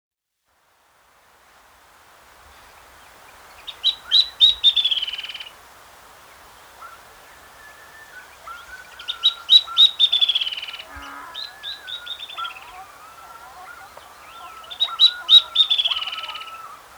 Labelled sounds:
Line-cheeked Spinetail (Cranioleuca antisiensis)
- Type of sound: song
- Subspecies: baroni
- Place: Llanganuco lakes, Huascaran National Park, Ancash, Peru
- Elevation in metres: 3500